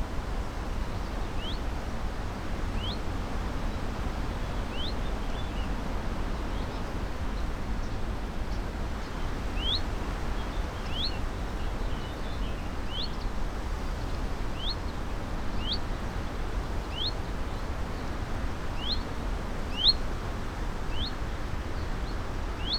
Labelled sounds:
Common Chiffchaff (Phylloscopus collybita)